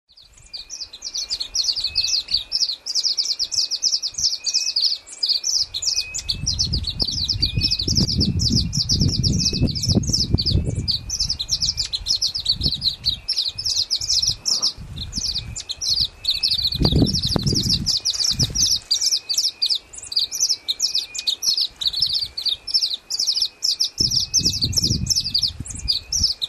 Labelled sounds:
Glossy Flowerpiercer (Diglossa lafresnayii)
- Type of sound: song
- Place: Parque Nacional Cayambe Coca - Laguna San Marcos, Ecuador
- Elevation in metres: 3500
- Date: 2012-08-16 06:30